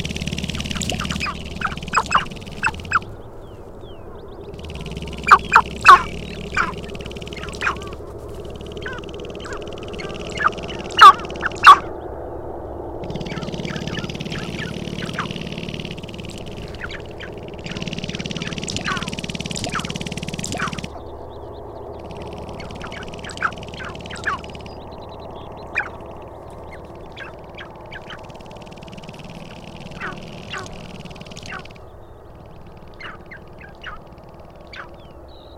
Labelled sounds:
Sharp-tailed Grouse (Tympanuchus phasianellus)